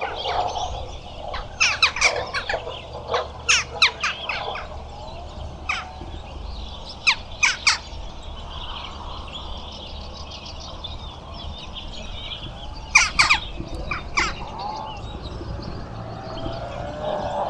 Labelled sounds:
Western Jackdaw (Coloeus monedula)
- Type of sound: call